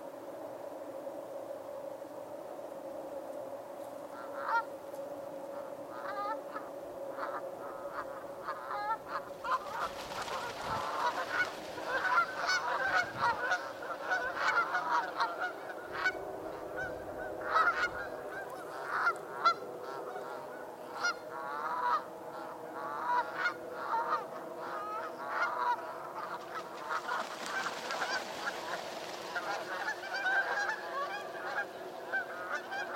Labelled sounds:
Canada Goose (Branta canadensis)